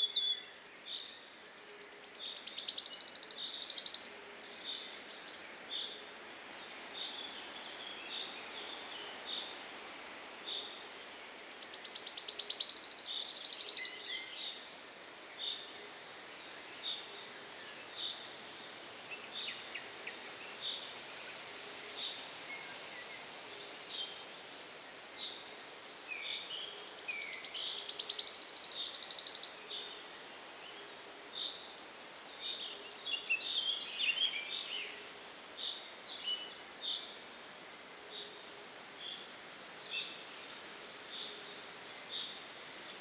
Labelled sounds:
Wood Warbler (Phylloscopus sibilatrix)
- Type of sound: song